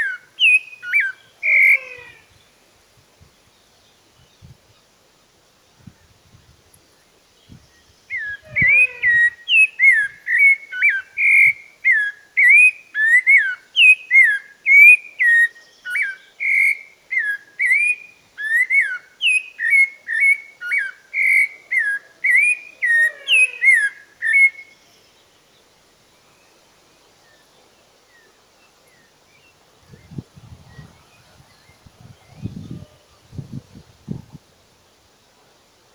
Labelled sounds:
Rufous-bellied Thrush (Turdus rufiventris)
- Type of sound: song